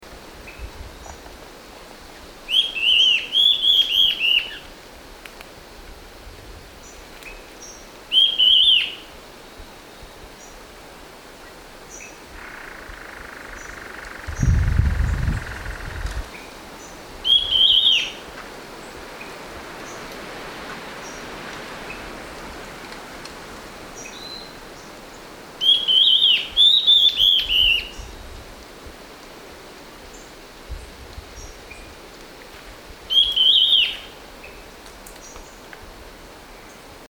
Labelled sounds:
Stripe-backed Antbird (Myrmorchilus strigilatus)
- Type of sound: call, song
- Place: Provincia de Chiquitos, Departamento de Santa Cruz, Bolivia
- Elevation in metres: 300
- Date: 2019-05-12 09:20
- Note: male and female